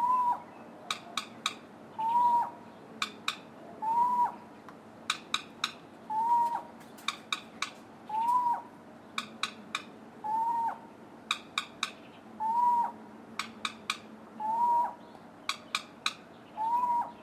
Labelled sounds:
Grey-headed Bushshrike (Malaconotus blanchoti)